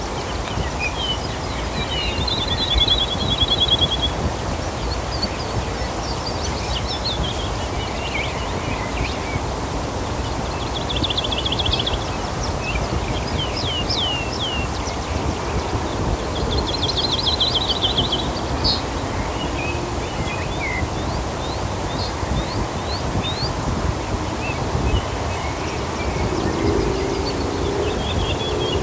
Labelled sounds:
Woodlark (Lullula arborea)
- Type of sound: song
- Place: Promenaden Ljungheden (near Gothenburg), Mölndal Municipality, Västra Götalands län, Sweden
- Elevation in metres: 100
- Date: 2021-06-01 05:50